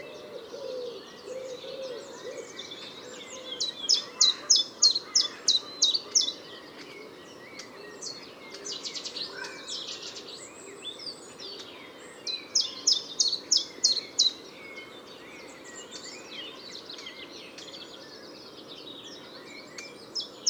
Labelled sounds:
Common Chiffchaff (Phylloscopus collybita)
- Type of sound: song